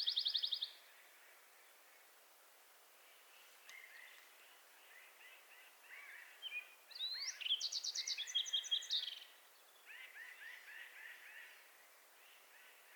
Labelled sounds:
Thick-billed Fox Sparrow (Passerella megarhyncha)
- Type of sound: song